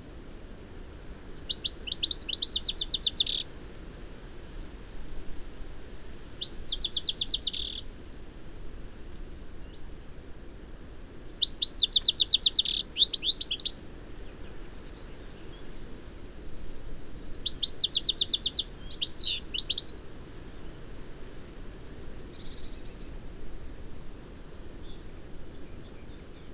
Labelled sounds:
European Goldfinch (Carduelis carduelis)